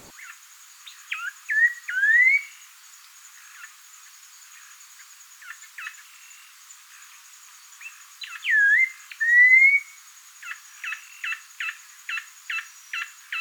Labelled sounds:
Tanzanian Illadopsis (Illadopsis distans)
- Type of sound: call, song
- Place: Pugu Hills Nature Forest, Tanzania
- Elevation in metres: 216
- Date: 2021-04-26 07:43